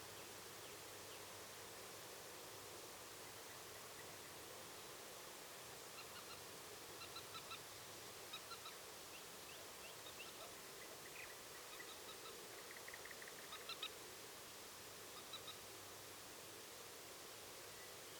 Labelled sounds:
Common Moorhen (Gallinula chloropus)
- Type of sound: flight call, nocturnal flight call
- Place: Tjele, Viborg Municipality, Central Denmark Region, Denmark
- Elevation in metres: 10
- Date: 2022-06-10 02:00